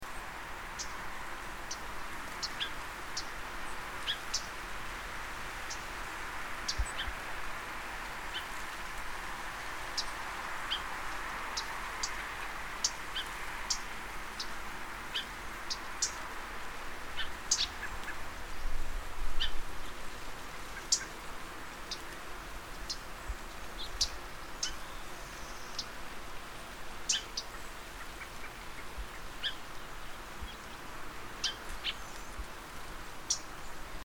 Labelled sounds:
Common Yellowthroat (Geothlypis trichas)
- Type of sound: call
- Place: Swan Lake, Victoria, Vancouver Island, BC, Canada
- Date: 2012-08-19 07:27